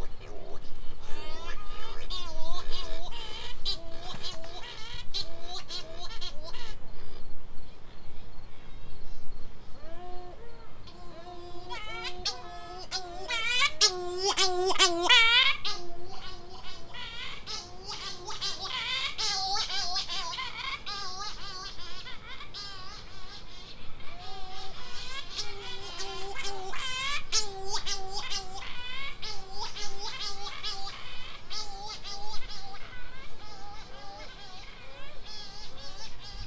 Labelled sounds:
Cory's Shearwater (Calonectris borealis)